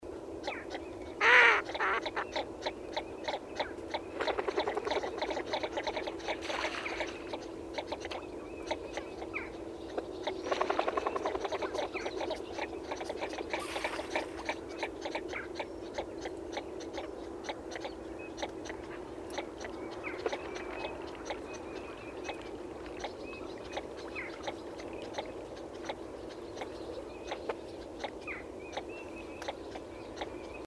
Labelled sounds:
Northern Shoveler (Spatula clypeata)
- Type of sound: call
- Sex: male
- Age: adult
- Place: Estany d'Ivars-Vilasana, El Pla d'Urgell, Catalunya, Spain
- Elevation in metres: 240
- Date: 2024-01-27 09:00